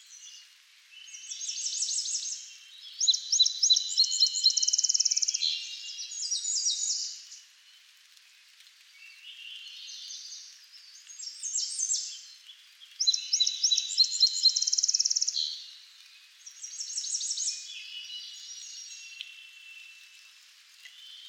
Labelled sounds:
American Redstart (Setophaga ruticilla)
- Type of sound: song